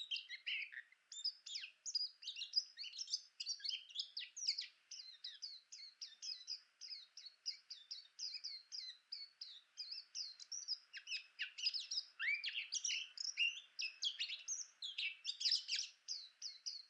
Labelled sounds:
Swinhoe's White-eye (Zosterops simplex)